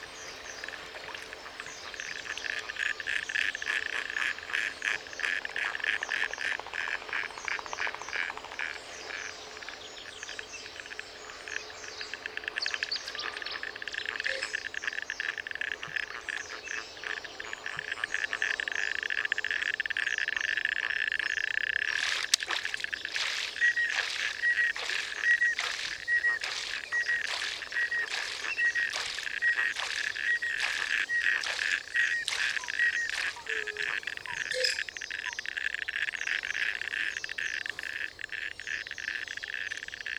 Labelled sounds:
White-headed Duck (Oxyura leucocephala)
- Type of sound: song
- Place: Kénitra, Kénitra, Rabat-Salé-Kénitra, Morocco
- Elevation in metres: 10
- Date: 2019-03-17 07:30
- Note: Displaying male